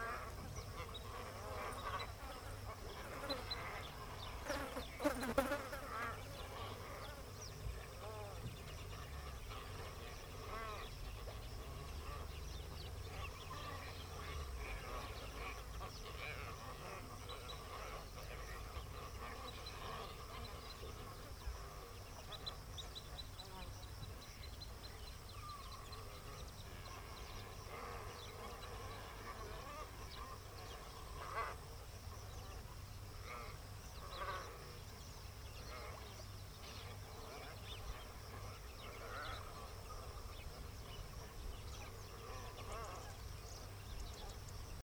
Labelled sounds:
Glossy Ibis (Plegadis falcinellus)
- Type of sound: call